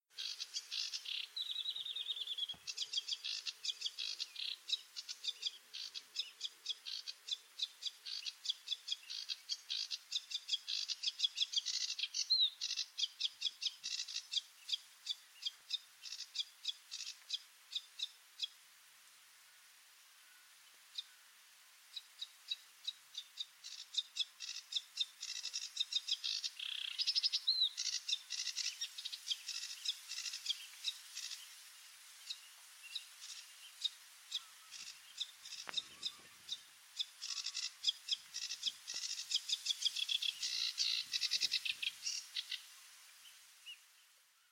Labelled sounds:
Sedge Warbler (Acrocephalus schoenobaenus)
- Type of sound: song
- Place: Amstelveen, Middelpolder, Netherlands
- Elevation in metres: -10
- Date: 2016-07-17 10:00